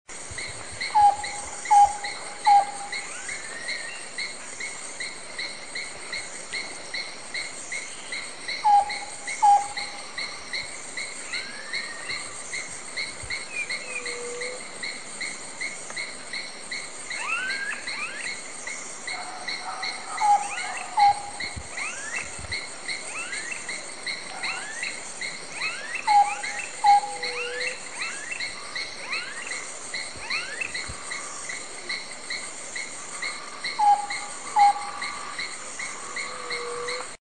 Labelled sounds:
Amazonian Antpitta (Hylopezus berlepschi)
- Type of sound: song
- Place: Tapajós National Forest, Brazil
- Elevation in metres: 70
- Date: 2001-05-23 17:30
- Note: second-growth forest